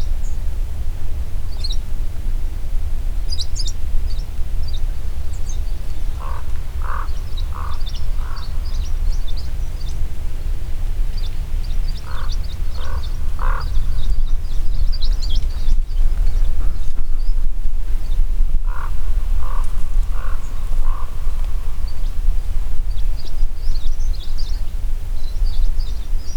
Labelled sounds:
American Tree Sparrow (Spizelloides arborea)
- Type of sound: call